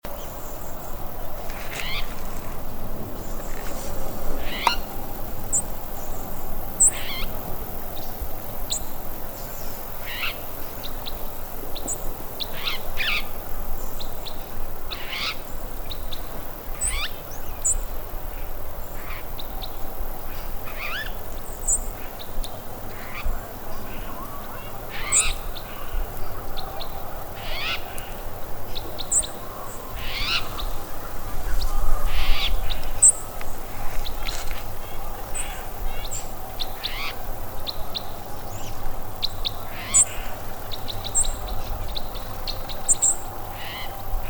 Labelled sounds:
Spotted Towhee (Pipilo maculatus)
- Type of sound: mew calls
- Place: Rocky Point Bird Observatory, Metchosin, Vancouver Island, BC, Canada
- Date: 2012-09-08 11:29